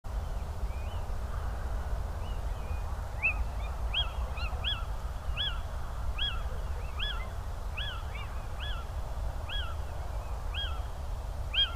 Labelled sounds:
Little Owl (Athene noctua)
- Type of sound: call
- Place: espartinas, sevilla, andalucía, Spain
- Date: 2017-03-14